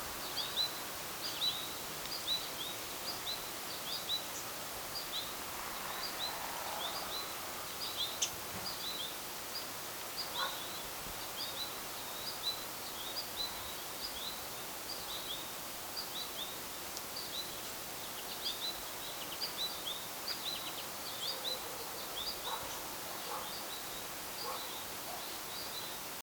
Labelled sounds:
American Goldfinch (Spinus tristis)
- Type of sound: call
- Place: Cut Bank, Glacier County, Montana, United States
- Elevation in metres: 1100
- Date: 2017-09-04 18:42
- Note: Amplified. High pass filter 6db